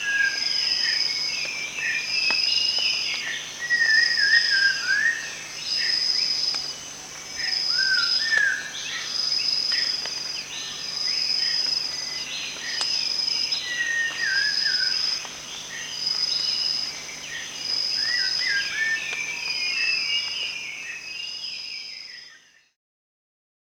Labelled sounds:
Rufous-tailed Shama (Copsychus pyrropygus)
- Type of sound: song